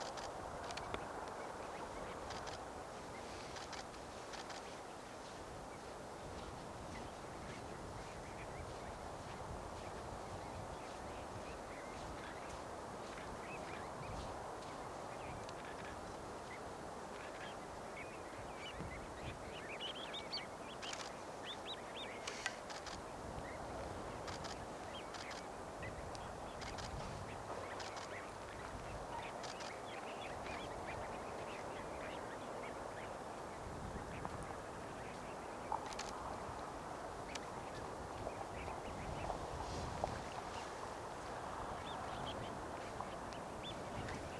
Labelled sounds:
Dunlin (Calidris alpina)